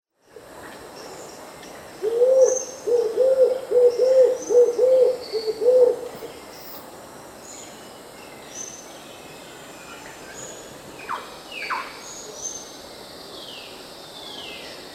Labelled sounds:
Claret-breasted Fruit Dove (Ptilinopus viridis)
- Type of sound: song
- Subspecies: lewisii
- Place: Kaitare'ei, Kunua District, Autonomous Region of Bougainville, Papua New Guinea
- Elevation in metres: 625
- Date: 2019-10-25 08:05